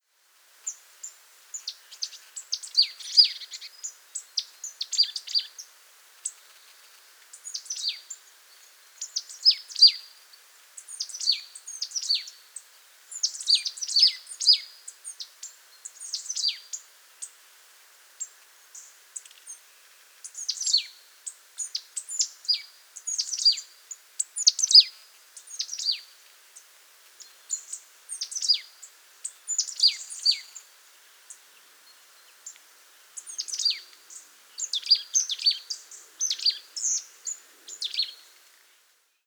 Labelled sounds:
Marsh Tit (Poecile palustris)
- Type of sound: alarm call, call
- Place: Heemskerk, Heemskerk, Noord-Holland, Netherlands
- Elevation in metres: 10
- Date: 2018-12-31 12:00